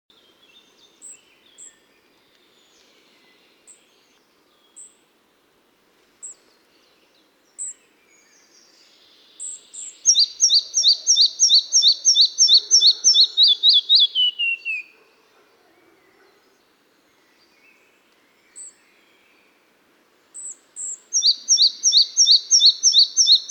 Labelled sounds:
Red-breasted Flycatcher (Ficedula parva)
- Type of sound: call, song
- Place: Ekedalen, Tidaholm Västergötland, Sweden
- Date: 2012-05-17 08:56